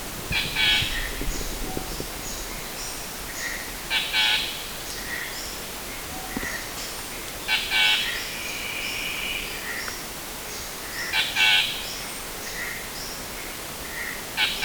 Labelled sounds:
Black-fronted Bushshrike (Chlorophoneus nigrifrons)
- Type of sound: call
- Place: Nyamigado camp (and day trips from here), Mafwemiro forest, Mpwapwa, Dodoma Region, Tanzania
- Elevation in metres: 1990
- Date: 2019-06-15 17:57